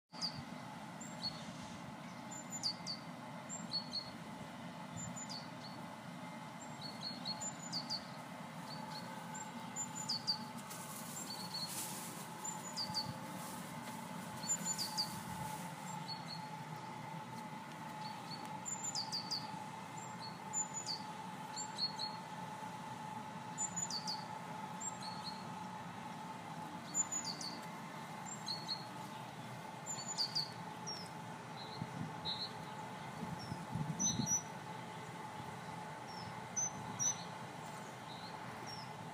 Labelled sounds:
Great Tit (Parus major)
- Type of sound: call
- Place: Newark and Sherwood District (near Southwell), Nottinghamshire, England, United Kingdom
- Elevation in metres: 60
- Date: 2016-01-11 11:00
- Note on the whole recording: Roaming flock of 6/7 great tits moving through hedgerow. Typical contact calls